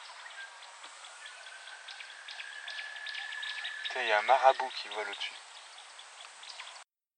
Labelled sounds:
Scaly-throated Honeyguide (Indicator variegatus)
- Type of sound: song
- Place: Babati, Arusha Region, Tanzania
- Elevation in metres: 950
- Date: 2018-06-09 11:30
- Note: ID by Jacques Girard